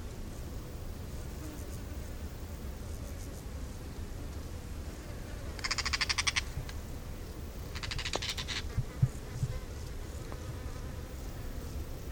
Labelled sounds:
Woodchat Shrike (Lanius senator)